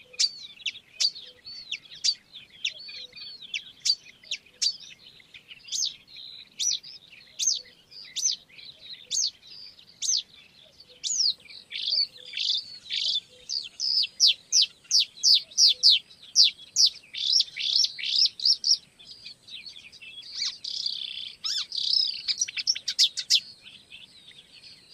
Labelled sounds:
Marsh Warbler (Acrocephalus palustris)
- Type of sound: song